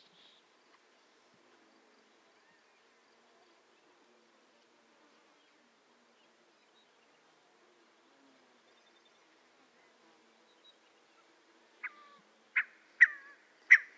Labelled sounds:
Scaled Quail (Callipepla squamata)